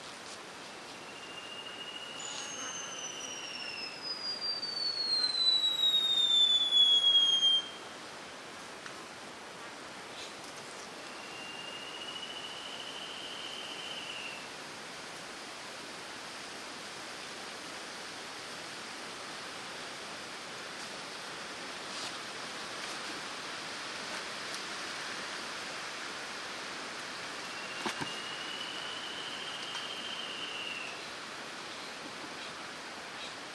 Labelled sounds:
Sharpbill (Oxyruncus cristatus)
- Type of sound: song
- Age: adult
- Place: Fazenda São Miguel, Itajá, Goiás, Brazil
- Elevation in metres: 550
- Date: 2023-10-20 12:25
- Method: in the hand